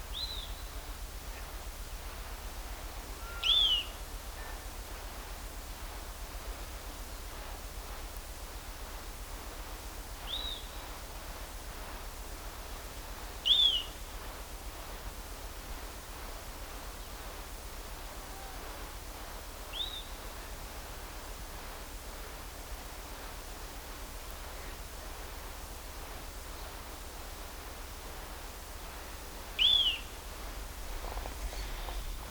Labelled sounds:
Red-rumped Bush Tyrant (Cnemarchus erythropygius)
- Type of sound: call